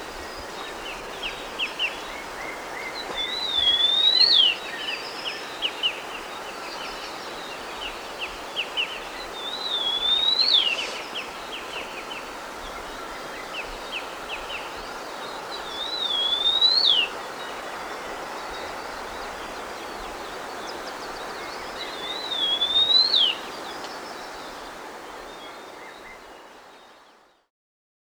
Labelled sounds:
Sunda Bush Warbler (Horornis vulcanius)
- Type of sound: song